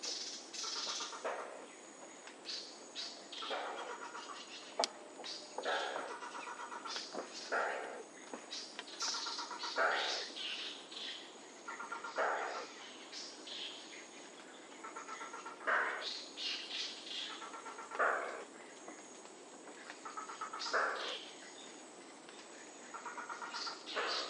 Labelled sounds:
Red-legged Crake (Rallina fasciata)